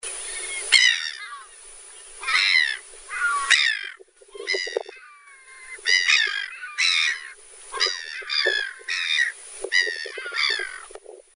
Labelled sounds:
Brown-hooded Gull (Chroicocephalus maculipennis)
- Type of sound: call
- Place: Desembocadura Rio Maipo, San Antonio, Chile
- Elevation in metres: 0
- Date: 2007-09-15 15:00
- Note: Chilean name: Gaviota Cáhuil